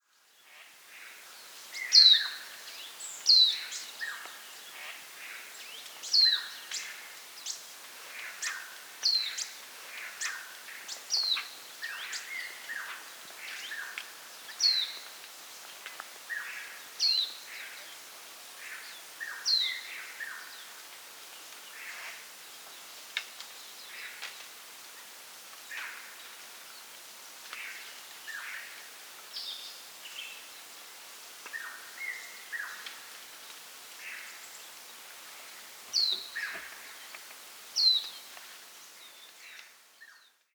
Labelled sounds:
Chestnut-flanked White-eye (Zosterops erythropleurus)
- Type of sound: call
- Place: Doi Lang West Slope, Doi Pha Hom Pok National Park, Fang, Chiang Mai, Thailand
- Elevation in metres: 1700
- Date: 2020-12-19 06:29